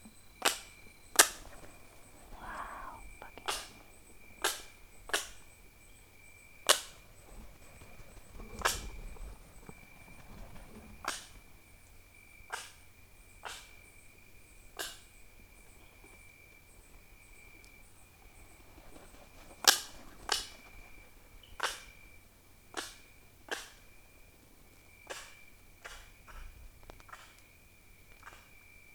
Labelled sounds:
Oilbird (Steatornis caripensis)
- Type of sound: song
- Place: Apa-Apa, La Paz, BO, Bolivia
- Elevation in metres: 2400
- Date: 2005-12-04 20:12
- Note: track T531. Habitat: Cloudforest. Weather: Clearish, drizzle later. Perch height: 3 to 10m. Distance to observer: 5 to 20m. Id-ed by: Sight. Sex of main vocalizer: ?. Number vocalizing: 1